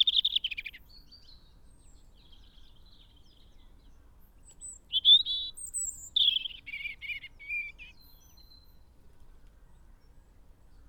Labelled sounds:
European Robin (Erithacus rubecula)
- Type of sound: song